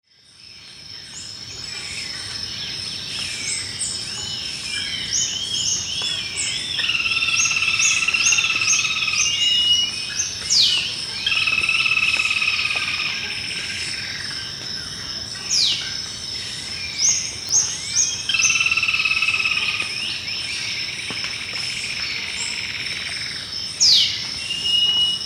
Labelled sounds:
Olive-backed Foliage-gleaner (Automolus infuscatus)
- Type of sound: song
- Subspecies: infuscatus
- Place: Pastaza: Churunalpi, 5 km N Canelos, Ecuador
- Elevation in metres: 600
- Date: 1996-09-14 06:06